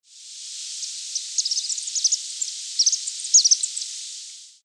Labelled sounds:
Sick's Swift (Chaetura meridionalis)
- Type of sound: song
- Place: Acambuco, Tartagal, Salta, Argentina
- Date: 2005-08-10